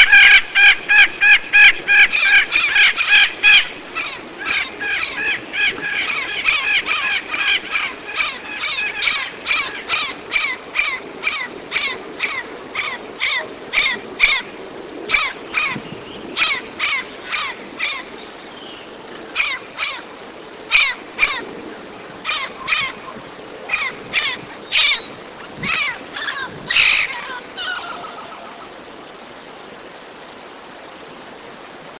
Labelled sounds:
Blue-winged Macaw (Primolius maracana)
- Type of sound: song